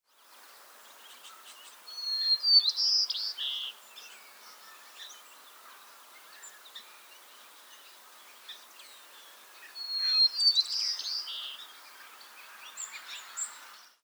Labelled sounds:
White-crowned Sparrow (Zonotrichia leucophrys)
- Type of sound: song
- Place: Réserve nationale de faune du cap Tourmente, La Côte-de-Beaupré, Québec, Canada
- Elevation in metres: 0
- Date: 2015-05-17 08:33
- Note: Habitat: shrubland, field, mature deciduous forest